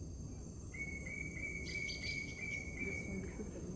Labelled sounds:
Ringed Woodpecker (Celeus torquatus)
- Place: Manaus, State of Amazonas, Brazil
- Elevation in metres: 110
- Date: 2020-12-29 06:00